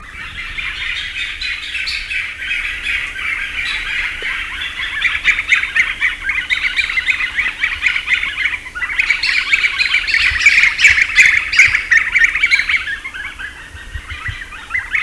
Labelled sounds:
White-fronted Nunbird (Monasa morphoeus)
- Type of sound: song
- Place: Noel Kempff Mercado National Park, Lago Caiman, Bolivia
- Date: 2002-11-09 12:02